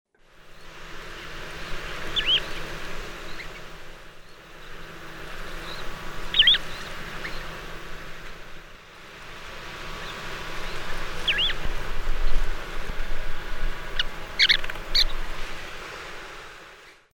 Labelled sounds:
Semipalmated Plover (Charadrius semipalmatus)
- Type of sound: call
- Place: Guayas: "Ecuasal", near Salinas, Santa Elena Peninsula, Ecuador
- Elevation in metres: 10